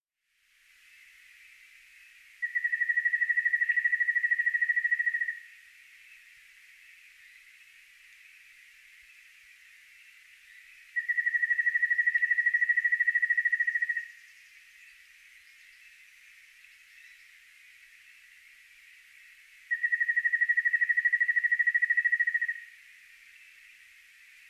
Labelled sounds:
Chestnut Antpitta (Grallaria blakei)